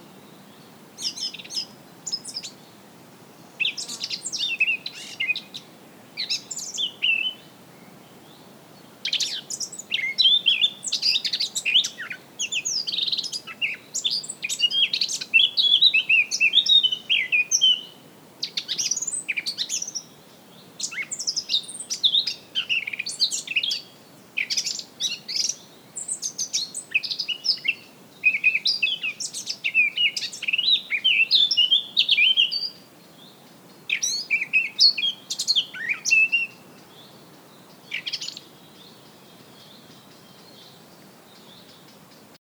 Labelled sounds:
Eurasian Blackcap (Sylvia atricapilla)
- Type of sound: subsong